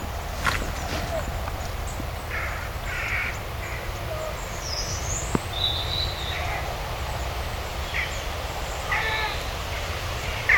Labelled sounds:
Yellow-browed Warbler (Phylloscopus inornatus)
- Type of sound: call
- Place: Great Britain (near Titchfield), Hampshire, England, United Kingdom
- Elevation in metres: 10
- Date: 2020-10-28 09:00
- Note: Loosely associating with tit flock. This was the only call in 20 minutes or so. I then had to leave to go to work. Elusive bird, saw well only for 30s in total. Flitting about, often high in the canopy